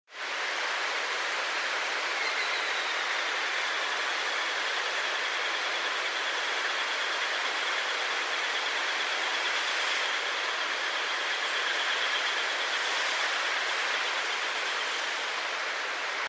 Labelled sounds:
Chusquea Tapaculo (Scytalopus parkeri)
- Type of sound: song
- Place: Bosque protector Pagaibamba, Chotas, Cajamarca, Peru
- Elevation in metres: 3200
- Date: 2008-08-16 06:15
- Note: Recently discovered southernmost population